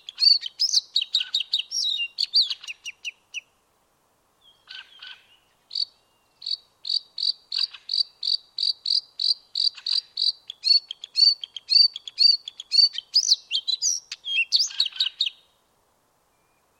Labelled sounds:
Bluethroat (Luscinia svecica)